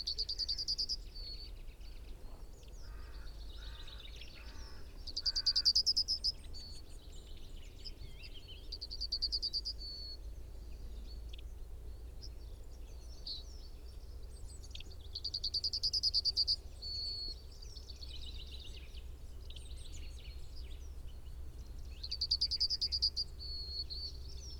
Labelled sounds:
Yellowhammer (Emberiza citrinella)
- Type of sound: song
- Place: Ryedale District (near West Lutton), North Yorkshire, England, United Kingdom
- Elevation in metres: 100
- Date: 2018-02-17 08:43